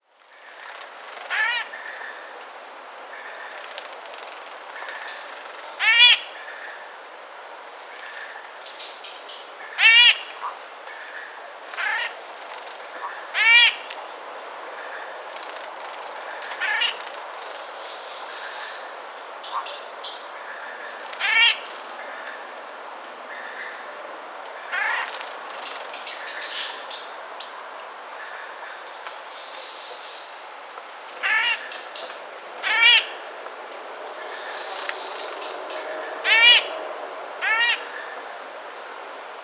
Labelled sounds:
Grey-eyed Bulbul (Iole propinqua)
- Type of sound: call
- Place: Khao Yai National Park, Trail 6, Thailand
- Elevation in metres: 750
- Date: 2019-11-14 13:51
- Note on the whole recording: Two individuals bathing in a small stream